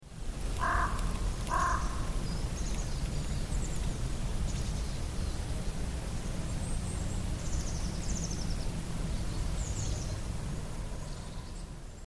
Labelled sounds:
Northern Raven (Corvus corax)
- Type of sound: flight call
- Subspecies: corax
- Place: Col de la Faucille, Ain, France
- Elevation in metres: 1300
- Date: 2012-09-07 11:00